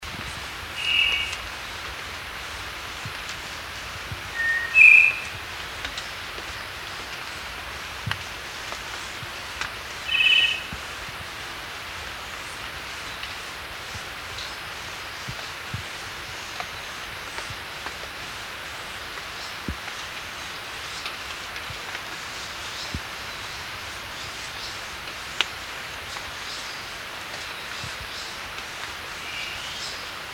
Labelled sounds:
Speckled Nightingale-Thrush (Catharus maculatus)
- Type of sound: song
- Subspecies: maculatus
- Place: Morona-Santiago: w-slope Cord. de Cutucú, Ecuador
- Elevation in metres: 1300
- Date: 2002-08-14 06:14